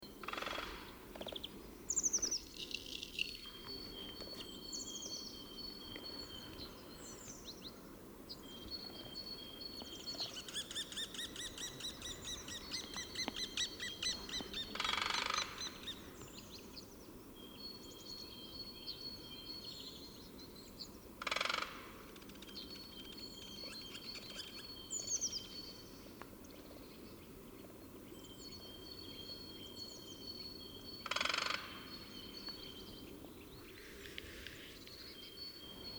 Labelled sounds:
Lesser Spotted Woodpecker (Dryobates minor)
- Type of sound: call, drumming
- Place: Stange, Innlandet, Norway
- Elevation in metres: 150
- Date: 2021-02-28 09:38